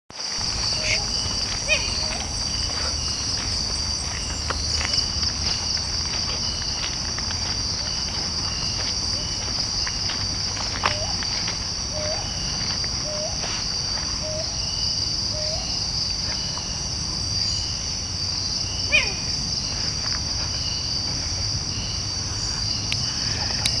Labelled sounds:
Brown Hawk-Owl (Ninox scutulata)
- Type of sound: call, song
- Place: Singapore
- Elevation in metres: 60
- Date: 2018-10-13 20:34